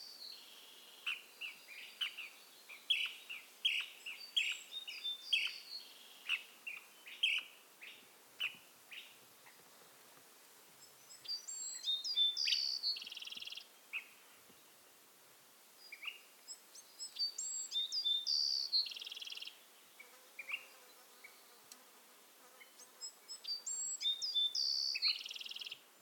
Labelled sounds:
Ash-throated Flycatcher (Myiarchus cinerascens)
- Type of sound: call
- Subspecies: cinerascens
- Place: Bill Williams River NWR, Arizona, United States
- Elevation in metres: 150
- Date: 2014-03-20 10:05
- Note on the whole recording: Two Ash-throated Flycatchers calling then engaged in an apparent territorial dispute with at least one Nutting's Flycatcher. The Nutting's is mostly giving the "tail flip" or "whiddip" call, but does give a few series of "wheep"s, but most vocalizations here are from the Ash-throateds